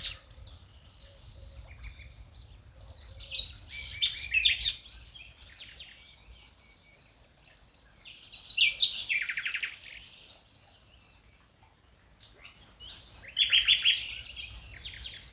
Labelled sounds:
Common Nightingale (Luscinia megarhynchos)
- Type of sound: song